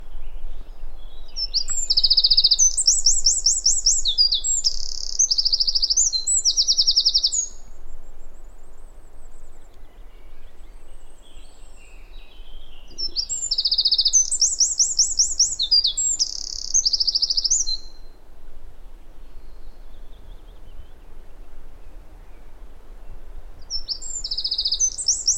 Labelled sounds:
Eurasian Wren (Troglodytes troglodytes)
- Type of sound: song
- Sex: male
- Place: Gmina Rymanów, krośnieński, Województwo podkarpackie, Poland
- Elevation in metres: 650
- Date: 2018-05-10 11:00